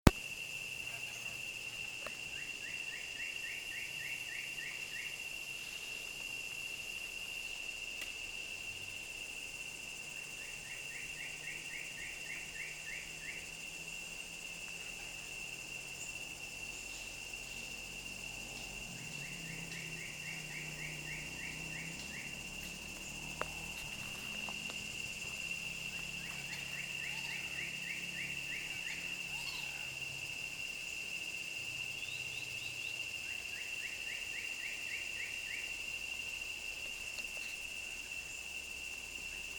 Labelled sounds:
Squirrel Cuckoo (Piaya cayana)
- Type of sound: call
- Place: Los Cusingos, Alexander Skutch Farm, Costa Rica
- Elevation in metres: 700
- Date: 2019-03-08 11:30